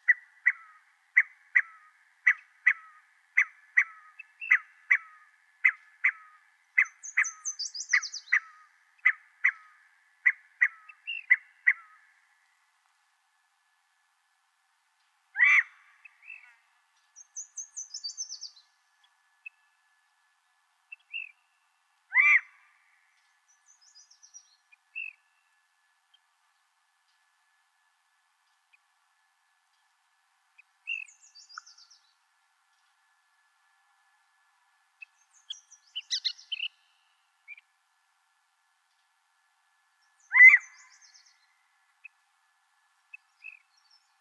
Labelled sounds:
Scaled Quail (Callipepla squamata)